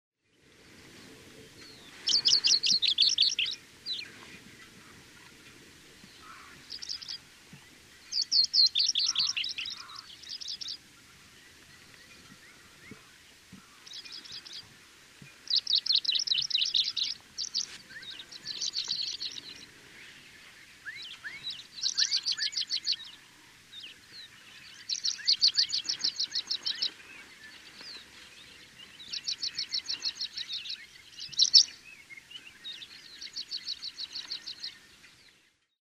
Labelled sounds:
African Pipit (Anthus cinnamomeus)
- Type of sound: display flight
- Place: Memel area, Free State, South Africa
- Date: 2014-10-25 07:00